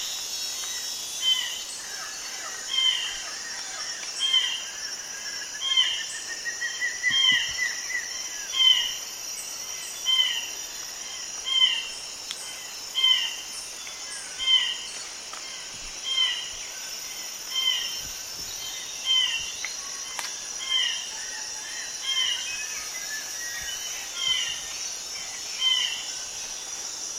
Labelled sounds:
Sapphire-rumped Parrotlet (Touit purpuratus)
- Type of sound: song